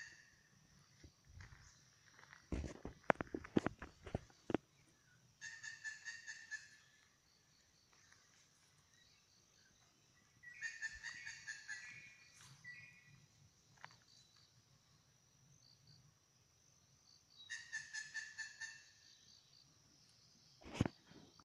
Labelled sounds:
White-bellied Treepie (Dendrocitta leucogastra)
- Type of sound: call